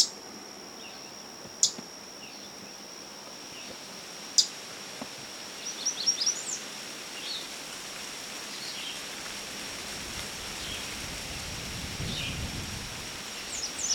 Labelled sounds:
Canada Warbler (Cardellina canadensis)